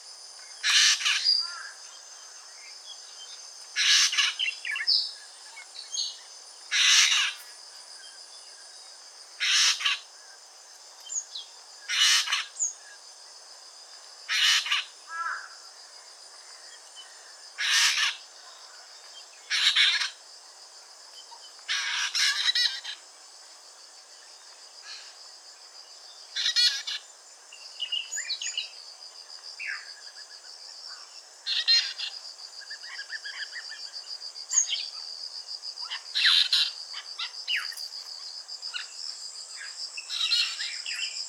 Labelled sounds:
Black Drongo (Dicrurus macrocercus)
- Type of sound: call
- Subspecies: cathoecus
- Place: Mai Po NR, New Territories, Hong Kong, China
- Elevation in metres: 10
- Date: 2019-09-19 07:30
- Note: Perched on post near trees in wetland reserve. Normalised, 8dB NR, 24dB HP 800Hz